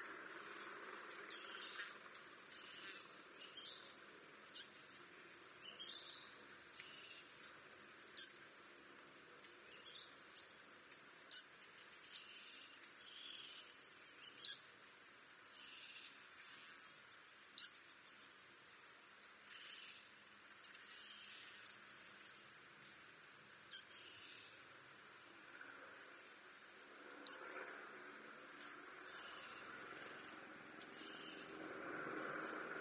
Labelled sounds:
European Robin (Erithacus rubecula)
- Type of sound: call